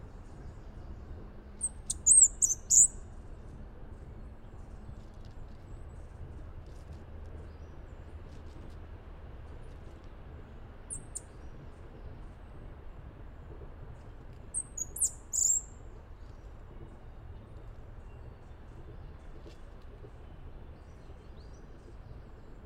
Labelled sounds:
Green-striped Brushfinch (Arremon virenticeps)
- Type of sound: song